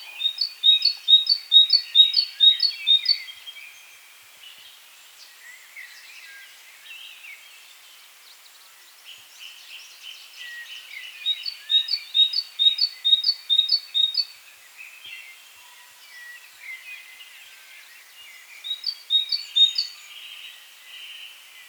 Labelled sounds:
Great Tit (Parus major)
- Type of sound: song
- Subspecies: major
- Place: Mtskheta-Mtianeti, Georgia
- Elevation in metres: 900
- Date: 2019-06-05 19:00
- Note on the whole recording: typical two-note song